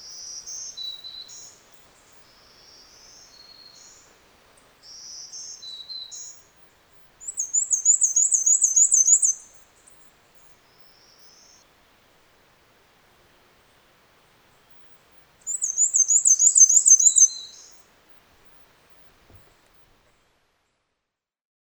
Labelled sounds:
Black-and-white Warbler (Mniotilta varia)
- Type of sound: song